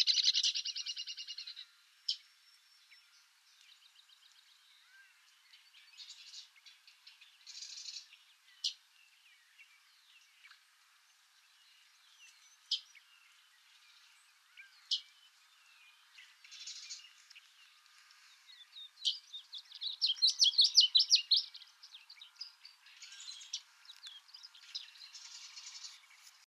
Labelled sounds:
Common Yellowthroat (Geothlypis trichas)